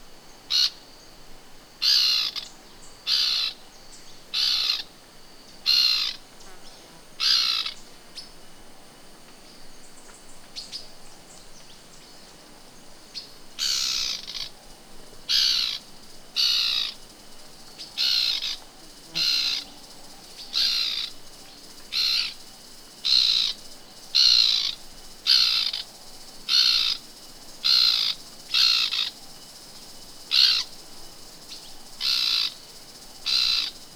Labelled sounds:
Dusky Antbird (Cercomacroides tyrannina)